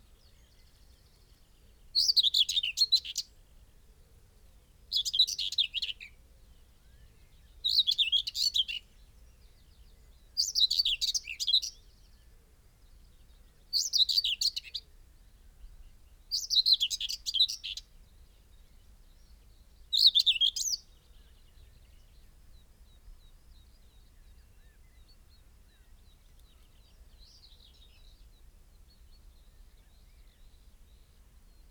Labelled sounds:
Common Whitethroat (Curruca communis)
- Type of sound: song